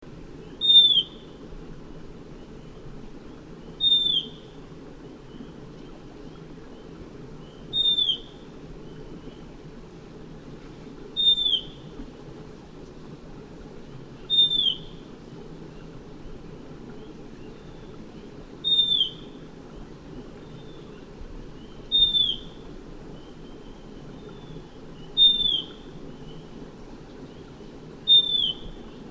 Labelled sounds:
Long-billed Wren-Babbler (Napothera malacoptila)
- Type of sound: song
- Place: Gumbadara, West Bengal, India
- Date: 2006-01-19